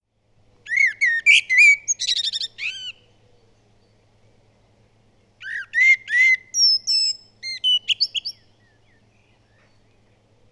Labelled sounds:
Common Blackbird (Turdus merula)
- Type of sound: song
- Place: Cordes-sur-Ciel, Tarn, Occitanie, France
- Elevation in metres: 260
- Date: 2020-06-09 21:25